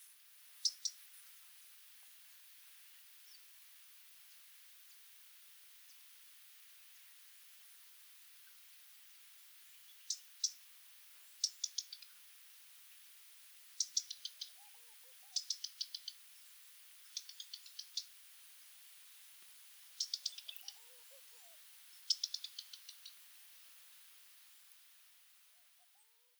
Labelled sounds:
Common Redstart (Phoenicurus phoenicurus)
- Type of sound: call
- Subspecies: phoenicurus
- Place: Lompoul, Louga Region, Senegal
- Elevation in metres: 20
- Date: 2017-03-11 09:45